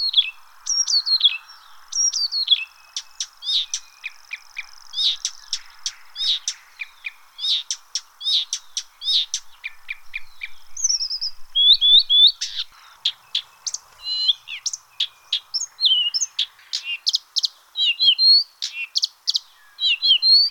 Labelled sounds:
Blyth's Reed Warbler (Acrocephalus dumetorum)